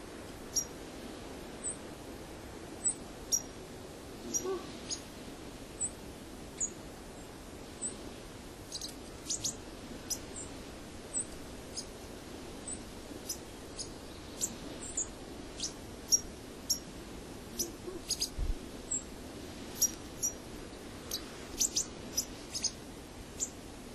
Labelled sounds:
White-crowned Sparrow (Zonotrichia leucophrys)
- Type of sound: call